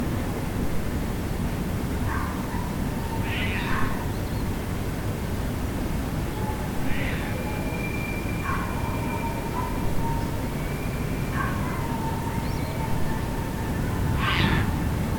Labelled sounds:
Caspian Tern (Hydroprogne caspia)
- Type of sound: nocturnal flight call
- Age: adult, juvenile
- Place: Amersfoort, Amersfoort, Utrecht, Netherlands
- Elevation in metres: 10
- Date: 2021-09-16 21:05